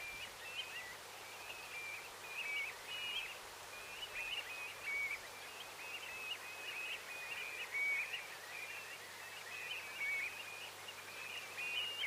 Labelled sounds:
Common Ringed Plover (Charadrius hiaticula)